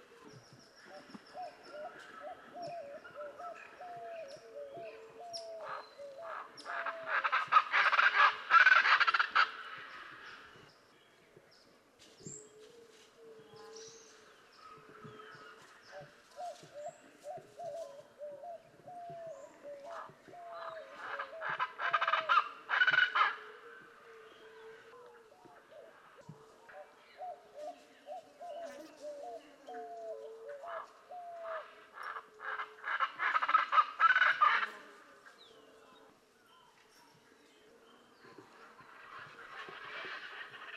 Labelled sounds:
Rufous-bellied Chachalaca (Ortalis wagleri)